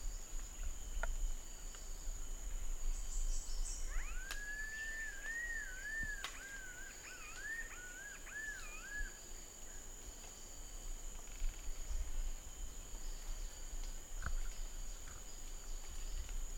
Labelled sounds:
Little Green Pigeon (Treron olax)
- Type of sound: call
- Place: Bintulu District (near Sebauh), Bahagian Bintulu, Sarawak, Malaysia
- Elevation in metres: 20
- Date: 2019-09-17 08:30
- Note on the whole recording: Documented during a point count survey at Binyo-Penyilam. Sennheiser ME66 microphone and Marantz PMD 620